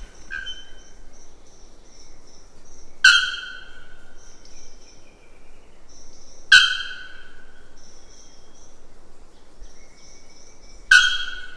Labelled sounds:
Bare-throated Bellbird (Procnias nudicollis)
- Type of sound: song